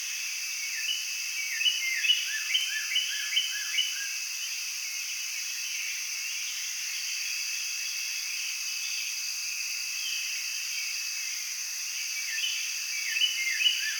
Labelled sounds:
Northern Cardinal (Cardinalis cardinalis)
- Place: Hendrix Habitat - Fairview, Williamson County, Tennessee, United States
- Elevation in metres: 260
- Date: 2020-07-20 05:00